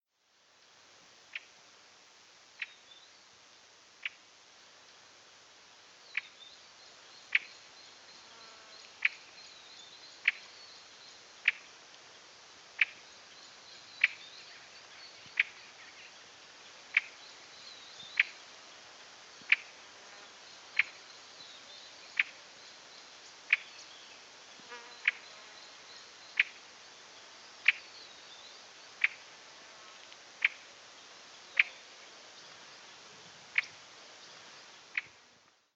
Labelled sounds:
Brown-crowned Tchagra (Tchagra australis)
- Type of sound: alarm call
- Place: Nambwa Campsite / Island, Zambezi Region, Namibia
- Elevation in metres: 950
- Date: 1999-12-10 07:00